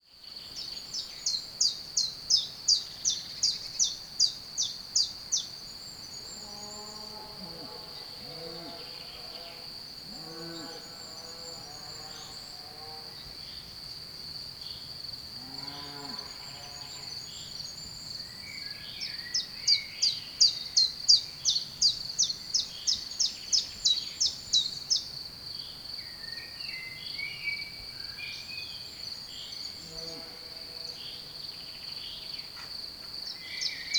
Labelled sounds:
Common Chiffchaff (Phylloscopus collybita)
- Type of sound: song
- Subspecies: collybita
- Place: Fournels, Lozère, Languedoc-Roussillon Midi-Pyrénées, France
- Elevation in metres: 1000
- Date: 2016-06-03 20:15